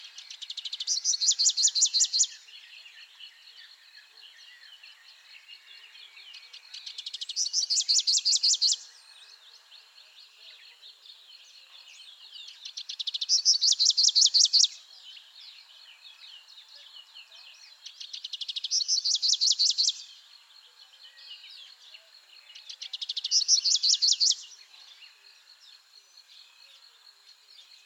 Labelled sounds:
Rufous-capped Warbler (Basileuterus rufifrons)
- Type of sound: song
- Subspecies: dugesi
- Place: San Pablo Etla, San Pablo Etla, Oaxaca, Mexico
- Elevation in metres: 1700
- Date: 2021-07-06 08:00